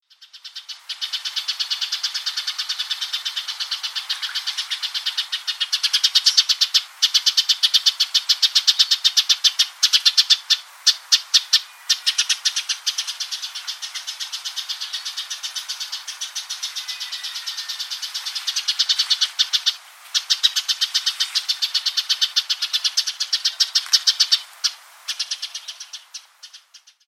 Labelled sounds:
Amethyst Sunbird (Chalcomitra amethystina)
- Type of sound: alarm call
- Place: Port Alfred, Eastern Cape, South Africa
- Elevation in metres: 0
- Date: 2017-05-14 12:31
- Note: Bird flitting about in Erythrina tree